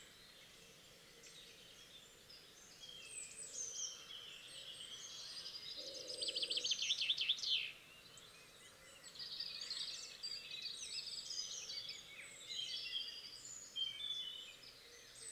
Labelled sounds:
Common Wood Pigeon (Columba palumbus)